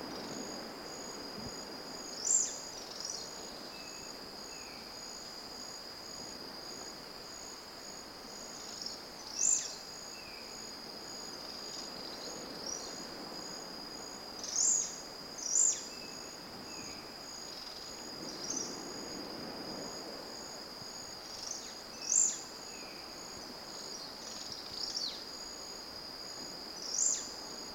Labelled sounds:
White-ruffed Manakin (Corapipo altera)